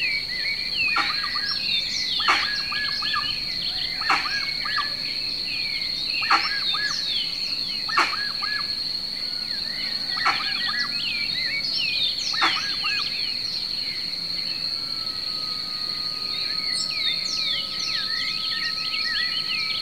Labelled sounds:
Yungas Guan (Penelope bridgesi)
- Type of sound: call